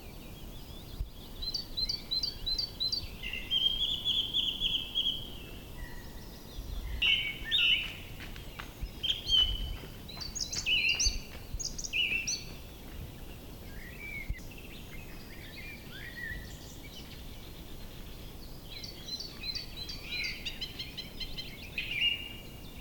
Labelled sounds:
Song Thrush (Turdus philomelos)
- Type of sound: song